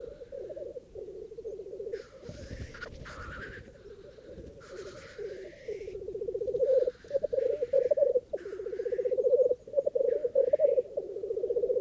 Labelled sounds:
Black Grouse (Lyrurus tetrix)
- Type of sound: display
- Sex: male
- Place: Northumberland, England, United Kingdom
- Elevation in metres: 440
- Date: 1989-05-27 04:00
- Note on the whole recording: lek, very close, unfiltered